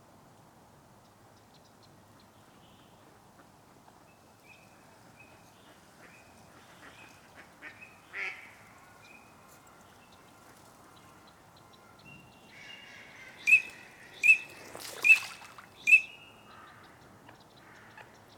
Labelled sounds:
Eurasian Teal (Anas crecca)
- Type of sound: call